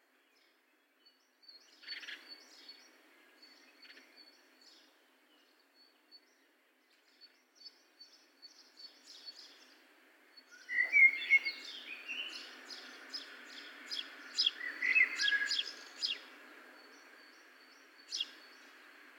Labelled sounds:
Common Blackbird (Turdus merula)
- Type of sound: song